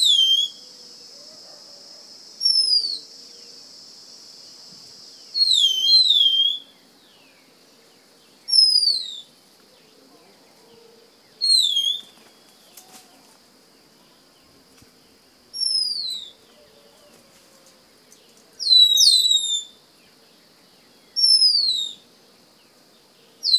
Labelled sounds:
Plumbeous-backed Thrush (Turdus reevei)